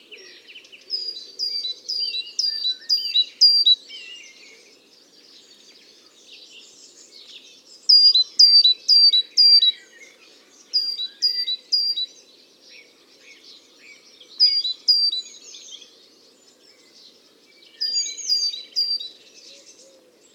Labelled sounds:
Great Tit (Parus major)
- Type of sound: song
- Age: adult
- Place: Wrabness Nature reserve, Essex, England, United Kingdom
- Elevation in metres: 0
- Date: 2022-04-29 06:30
- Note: The bird was in a small tree adjacent to an area of scrub and farmland